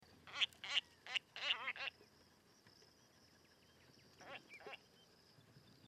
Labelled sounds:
White-faced Ibis (Plegadis chihi)
- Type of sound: call
- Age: adult
- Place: Whitewater Draw WA, near McNeal, Cochise Co, Arizona, United States
- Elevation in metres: 1200
- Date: 2020-04-29 17:57
- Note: calls from two birds taking off